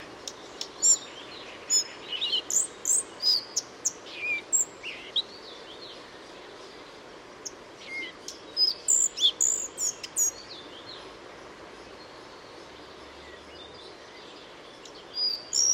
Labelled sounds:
Collared Flycatcher (Ficedula albicollis)
- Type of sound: song
- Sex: male
- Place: Bialowieza primeval forest, Poland
- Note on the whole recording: Bird singing on a top of a tree